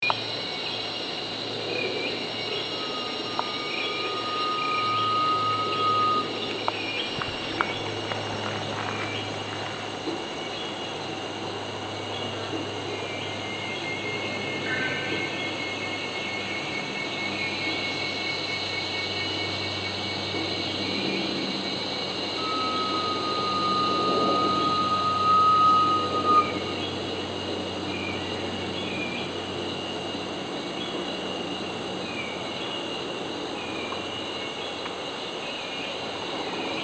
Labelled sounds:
Black-crowned Pitta (Erythropitta ussheri)
- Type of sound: song
- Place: Rainforest Discovery Centre, Sandakan, Sabah, Malaysia
- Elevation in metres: 50
- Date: 2009-11-01 08:30